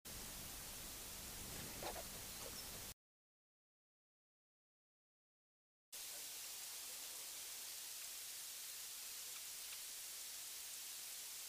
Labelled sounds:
Brambling (Fringilla montifringilla)
- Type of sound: call
- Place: cortijo los quejigares, sierra de las nieves, málaga, andalucía, Spain
- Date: 2015-12-26